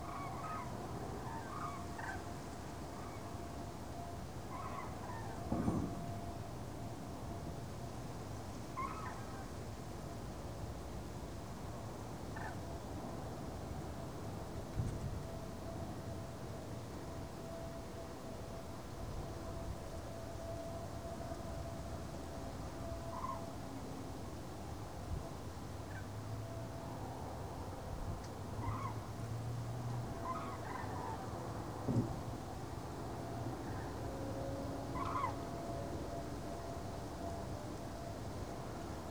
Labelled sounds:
Common Crane (Grus grus)